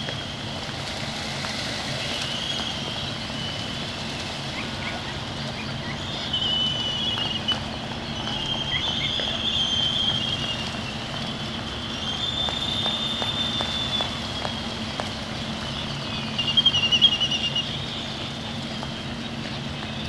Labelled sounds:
Laysan Albatross (Phoebastria immutabilis)